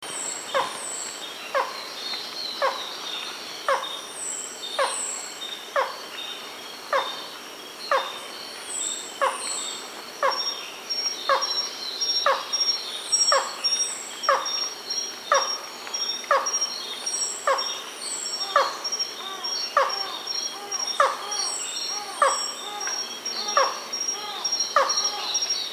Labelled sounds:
Cryptic Forest Falcon (Micrastur mintoni)
- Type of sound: call
- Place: Serra dos Carajás, PA, Brazil
- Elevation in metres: 700
- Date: 2009-02-13 06:20